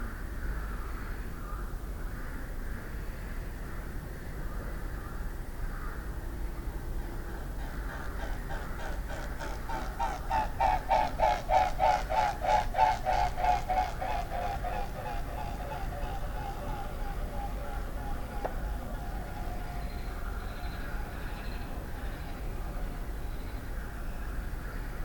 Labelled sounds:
Mute Swan (Cygnus olor)
- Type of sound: wingbeats
- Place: Kortrijk, West-Vlaanderen, Vlaanderen, Belgium
- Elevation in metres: 20
- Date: 2020-05-22 02:45